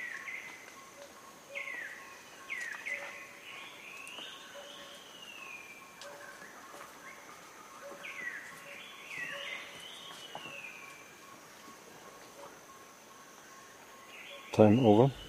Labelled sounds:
Honeyguide Greenbul (Baeopogon indicator)
- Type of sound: song
- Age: adult
- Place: Quitende, Quitexe, Uíge Province, Angola
- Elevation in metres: 650
- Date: 2019-09-24 08:00